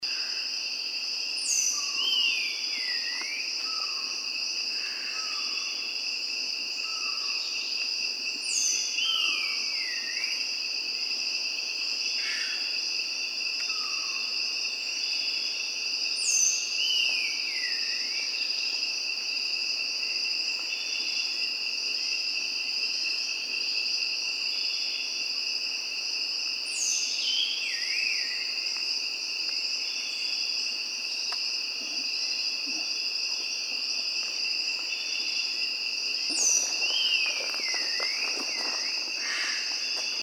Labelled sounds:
Red-and-black Grosbeak (Periporphyrus erythromelas)
- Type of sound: song
- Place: Brownsberg, Suriname
- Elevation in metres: 460
- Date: 2011-03-18 07:40
- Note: Natural song from unseen bird about 3m up in dense edge by road